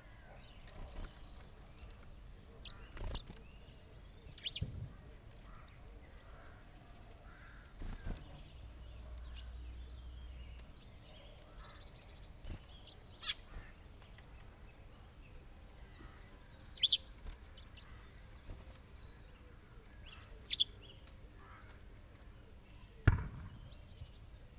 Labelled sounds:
Eurasian Tree Sparrow (Passer montanus)
- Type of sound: call